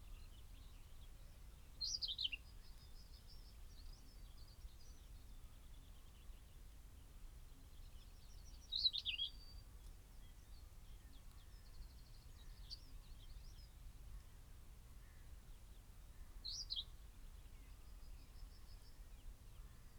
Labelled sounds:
Common Whitethroat (Curruca communis)
- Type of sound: song